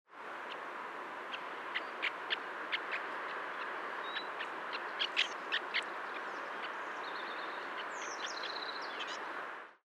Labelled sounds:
Crag Chilia (Ochetorhynchus melanurus)